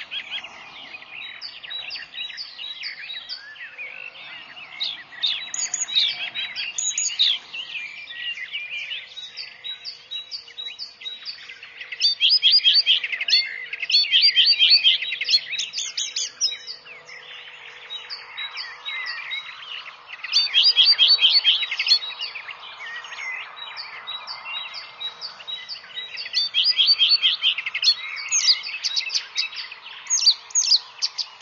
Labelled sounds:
Blyth's Reed Warbler (Acrocephalus dumetorum)